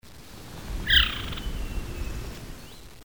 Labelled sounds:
Masked Trogon (Trogon personatus)
- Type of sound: call
- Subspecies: assimilis
- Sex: female
- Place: Imbabura: 10 km NW Cuellaje, Cord. de Toisan, Ecuador
- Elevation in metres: 3050
- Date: 1991-09-14 6:35